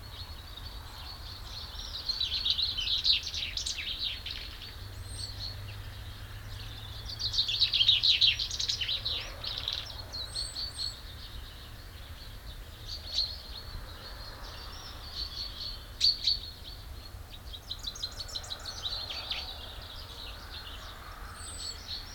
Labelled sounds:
Common Chaffinch (Fringilla coelebs)